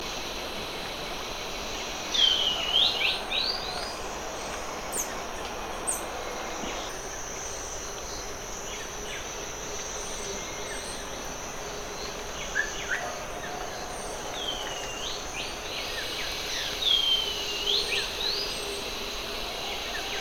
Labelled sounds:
Russet-winged Schiffornis (Schiffornis stenorhyncha)
- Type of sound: song
- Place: San Juan de Colon, Tachira, Venezuela
- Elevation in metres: 200
- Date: 1996-12-21 06:00
- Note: ID certainty 100%. (Archiv. tape 49 side B track 15 seq. A)